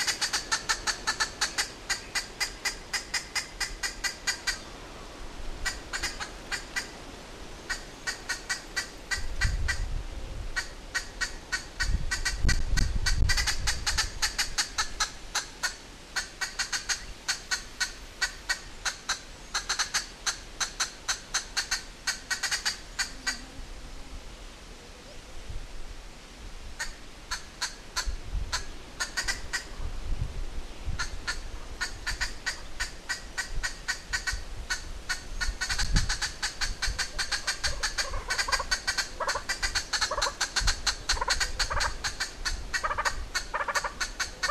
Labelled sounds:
Green Wood Hoopoe (Phoeniculus purpureus)
- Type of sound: call